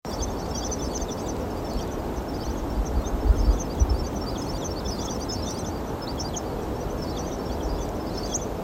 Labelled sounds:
American Tree Sparrow (Spizelloides arborea)
- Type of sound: call
- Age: adult
- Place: St. Michael's College Natural Area, Colchester, VT, United States
- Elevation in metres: 60
- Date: 2021-01-02 14:57
- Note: These birds were foraging in the "lower field" part of the natural area, along a forest edge. Birds were seen in shrubbery, on the ground, and in the oaks nearby. Notably, most of the area was covered in snow, though at the time the weather was cloudy and the daylight was quickly fading. I modified this recording in Audacity, cutting out handling and wind noise, as well as boosting the volume